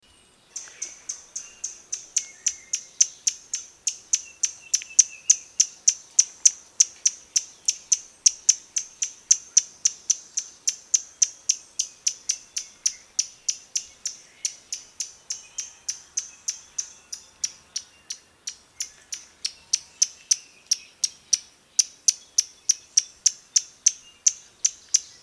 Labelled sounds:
Amethyst-throated Mountaingem (Lampornis amethystinus)
- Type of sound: song
- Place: Volcan Nieve, Jalisco, Mexico
- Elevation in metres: 3000
- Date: 2016-06-10 08:15